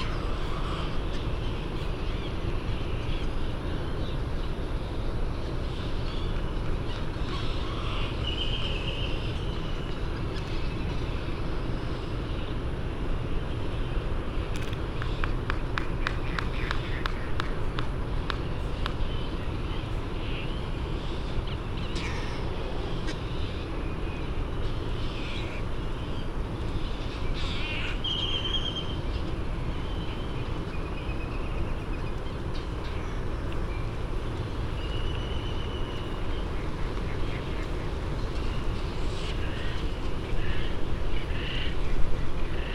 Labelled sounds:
Laysan Albatross (Phoebastria immutabilis)